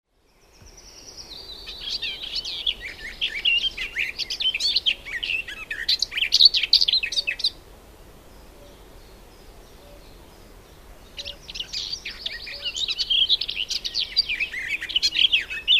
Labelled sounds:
Garden Warbler (Sylvia borin)
- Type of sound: song
- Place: Holbakken, Emborg, Ry, Skanderborg Municipality, Central Denmark Region, Denmark
- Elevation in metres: 30
- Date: 2002-05-21 08:00